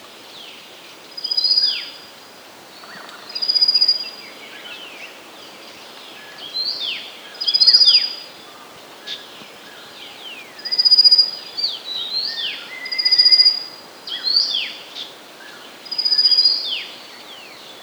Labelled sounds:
Rufous-faced Warbler (Abroscopus albogularis)
- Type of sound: song
- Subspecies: fulvifacies
- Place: Lugu Township, Nantou County, Taiwan
- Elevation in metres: 1200
- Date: 1984-07-15 06:40